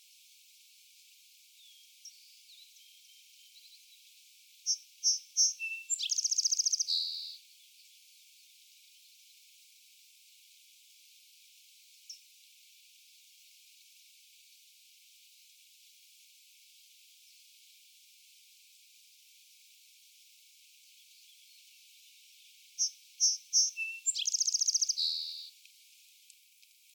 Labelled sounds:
Song Sparrow (Melospiza melodia)
- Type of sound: song